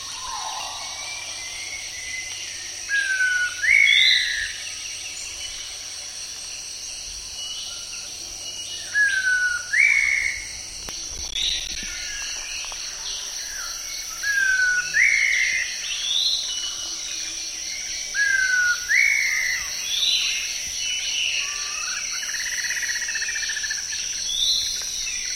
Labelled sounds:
Large Wren-Babbler (Turdinus macrodactylus)
- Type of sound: song